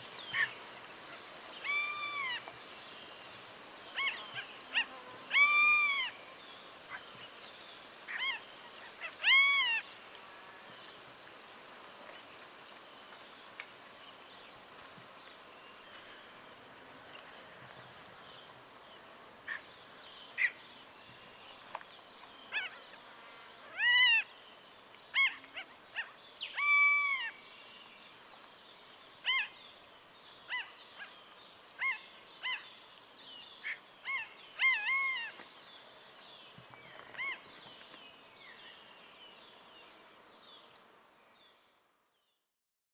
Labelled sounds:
Long-crested Eagle (Lophaetus occipitalis)
- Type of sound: display flight